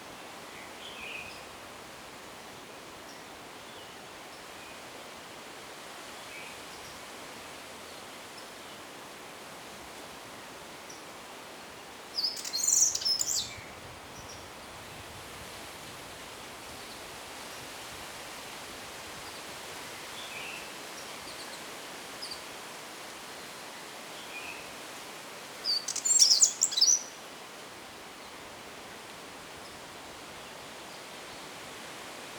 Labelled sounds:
Reunion Stonechat (Saxicola tectes)
- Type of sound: song